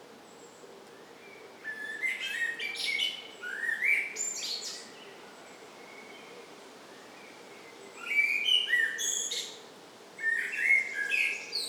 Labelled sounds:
Common Blackbird (Turdus merula)
- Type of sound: song